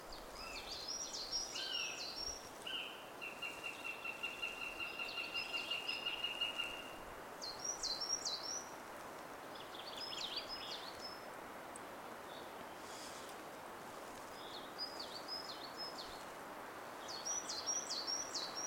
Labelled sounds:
Eurasian Sparrowhawk (Accipiter nisus)
- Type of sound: alarm call, call
- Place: Gmina Bircza (near Jasienica Sufczyńska), przemyski, Województwo podkarpackie, Poland
- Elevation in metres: 400
- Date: 2017-04-20 14:30